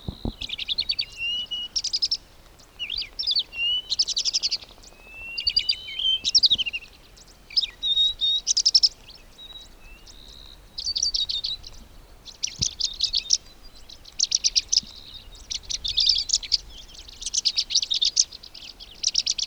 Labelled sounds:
Melodious Lark (Mirafra cheniana)